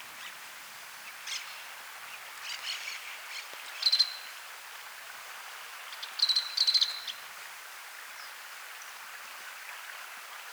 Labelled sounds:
Patagonian Forest Earthcreeper (Upucerthia saturatior)